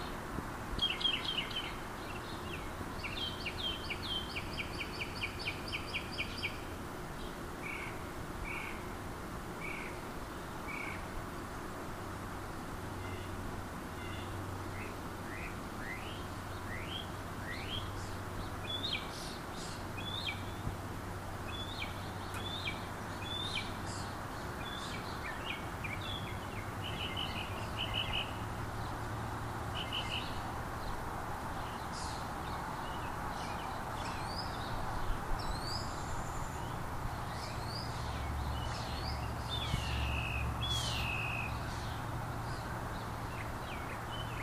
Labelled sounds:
Northern Mockingbird (Mimus polyglottos)
- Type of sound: song